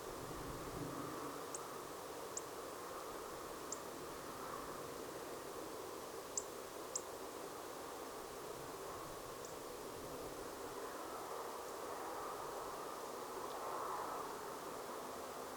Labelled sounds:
Hawfinch (Coccothraustes coccothraustes)
- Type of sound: flight call, nocturnal flight call
- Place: Tjele, Viborg Municipality, Central Denmark Region, Denmark
- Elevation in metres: 10
- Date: 2022-04-28 22:00